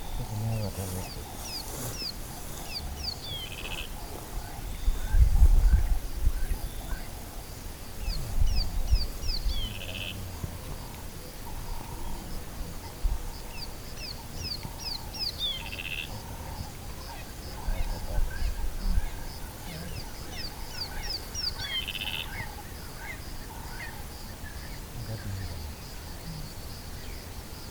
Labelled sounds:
Rattling Cisticola (Cisticola chiniana)
- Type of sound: song
- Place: Bruce-Miller Farm, Choma, Southern, Zambia
- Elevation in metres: 1200
- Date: 2013-03-05 17:00
- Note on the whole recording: Ssp. bensoni?